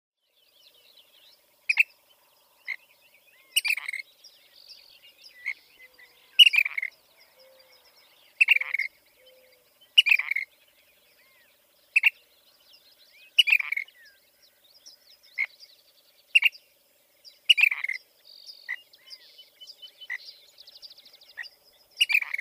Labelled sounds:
Ash-throated Flycatcher (Myiarchus cinerascens)
- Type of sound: dawn song
- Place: Proctor Valley Rd, San Diego County, California, United States
- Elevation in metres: 170
- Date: 2020-04-27 05:48